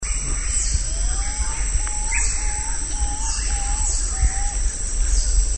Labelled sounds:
Orange-bellied Fruit Dove (Ptilinopus iozonus)
- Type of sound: song
- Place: Indonesia Jalan Korea, near Nimbokrang Village, Papua, New Guinea, Indonesia
- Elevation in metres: 30
- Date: 2008-08-01